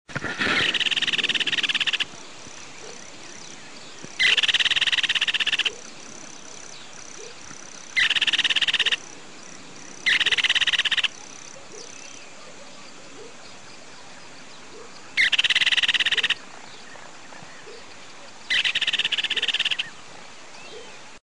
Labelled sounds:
Rusty-backed Antwren (Formicivora rufa)
- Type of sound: song
- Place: Bonito, state of Pernambuco, Brazil
- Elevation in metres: 300
- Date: 2004-04-03 16:30